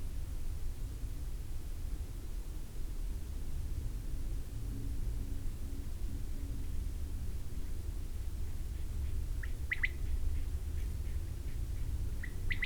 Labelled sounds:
Common Quail (Coturnix coturnix)
- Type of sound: song